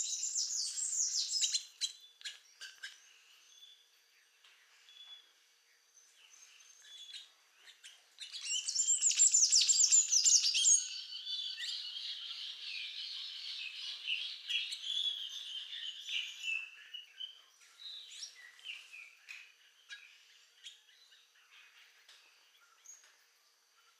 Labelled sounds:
Palm Tanager (Thraupis palmarum)